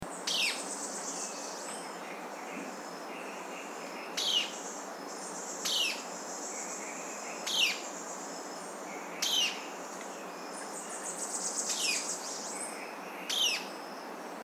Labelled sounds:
Black-capped Foliage-gleaner (Philydor atricapillus)
- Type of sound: alarm call
- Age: adult
- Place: Reserva Biológica do Tinguá, Miguel Pereira, Rio de Janeiro, Brazil
- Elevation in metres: 900
- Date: 2020-11-14 16:00